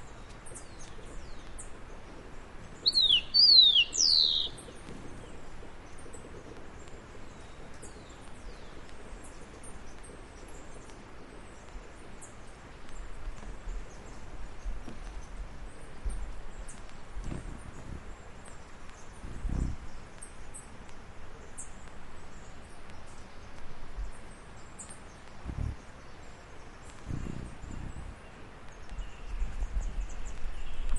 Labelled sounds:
Rufous-collared Sparrow (Zonotrichia capensis)
- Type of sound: song